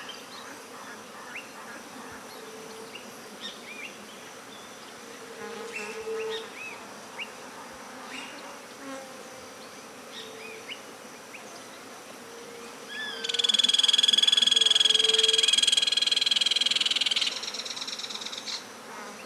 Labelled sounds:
Grey-crowned Woodpecker (Colaptes auricularis)
- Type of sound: call